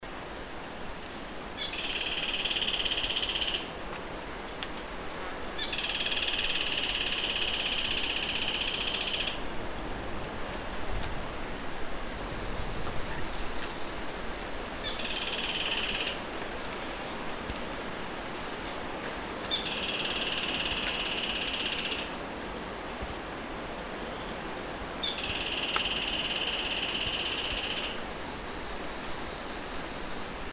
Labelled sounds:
Trilling Gnatwren (Ramphocaenus melanurus)
- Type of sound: song
- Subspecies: panamensis
- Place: Cerro Vistamares, Chagres NP, Panama
- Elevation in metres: 800
- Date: 2015-05-09 10:00